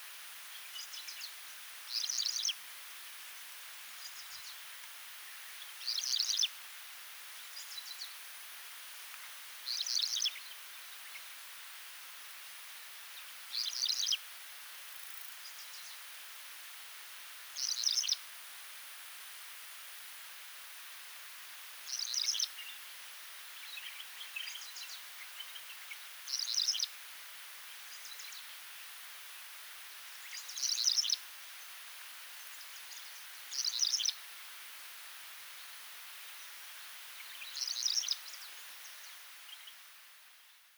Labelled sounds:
Sun Lark (Galerida modesta)
- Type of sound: song